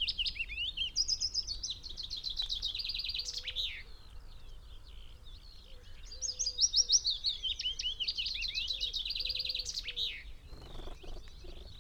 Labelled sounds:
Willow Warbler (Phylloscopus trochilus)
- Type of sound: song